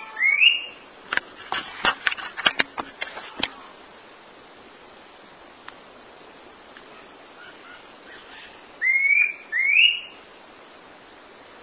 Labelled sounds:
Santa Marta Antpitta (Grallaria bangsi)
- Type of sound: song